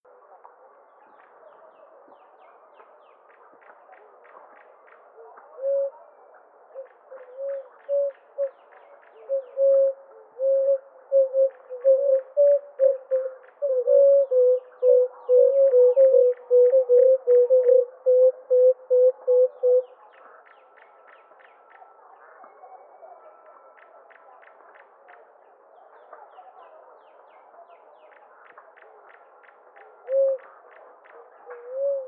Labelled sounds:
Blue-spotted Wood Dove (Turtur afer)
- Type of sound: song
- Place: Kombo East, West Coast Region, Gambia
- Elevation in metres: 10
- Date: 2018-10-20 09:45